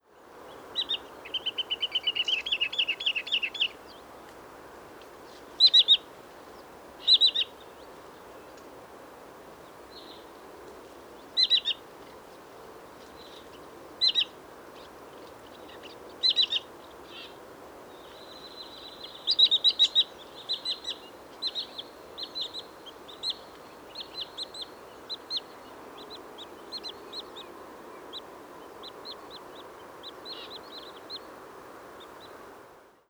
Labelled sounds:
Wood Sandpiper (Tringa glareola)
- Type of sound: call, flight call, subsong
- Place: Aardlapalu, Kastre Rural Municipality, Tartu maakond, Estonia
- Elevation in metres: 30
- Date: 2022-08-08 07:00